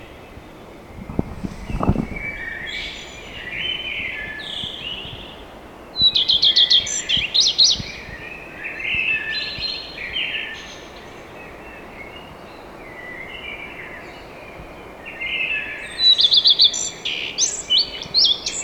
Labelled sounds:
Common Redstart (Phoenicurus phoenicurus)
- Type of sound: song
- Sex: male
- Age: adult
- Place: Chalon-sur-Saône, Saône-et-Loire, Bourgogne-Franche-Comté, France
- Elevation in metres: 190
- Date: 2020-04-24 06:00